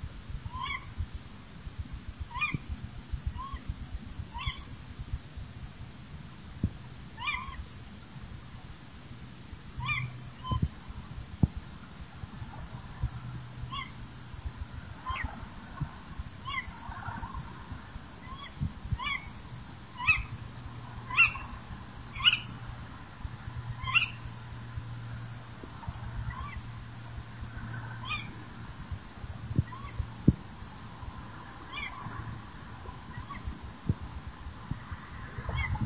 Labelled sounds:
Tawny Owl (Strix aluco)
- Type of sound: alarm call